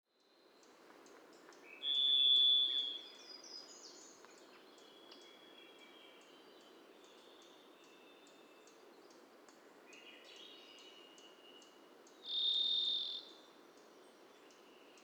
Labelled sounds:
Varied Thrush (Ixoreus naevius)
- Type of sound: song
- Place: Kenai NP, Alaska, United States
- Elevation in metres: 1500
- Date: 2017-06-18 08:29